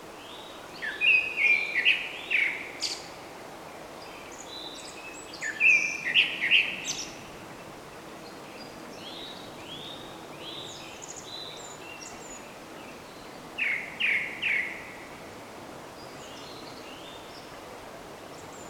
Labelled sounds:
Grey-backed Thrush (Turdus hortulorum)
- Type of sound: song